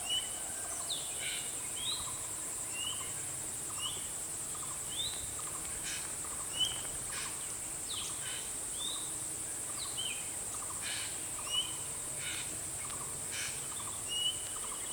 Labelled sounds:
Ashy Drongo (Dicrurus leucophaeus)